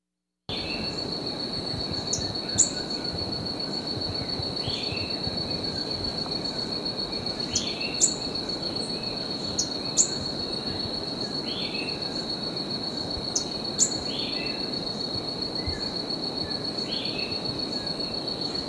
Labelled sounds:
Bronzy Inca (Coeligena coeligena)